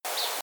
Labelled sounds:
Richard's Pipit (Anthus richardi)
- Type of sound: call
- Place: Baikal Ringing Station, Tankhoy, Irkutsk, Russian Federation
- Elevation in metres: 440
- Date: 2018-05-15 08:28